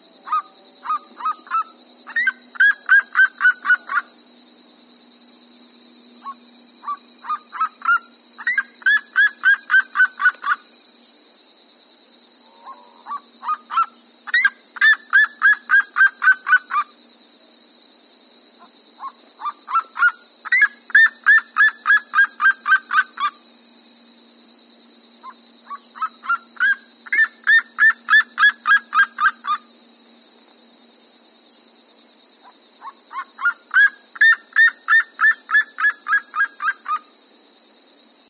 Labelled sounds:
Red-legged Seriema (Cariama cristata)
- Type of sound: song